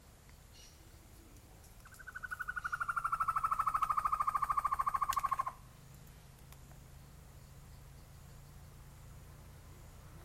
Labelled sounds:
Masked Antpitta (Hylopezus auricularis)
- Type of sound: song
- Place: Puerto Hamburgo, Riberalta, Beni, Bolivia
- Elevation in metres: 155
- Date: 2011-09-14 16:46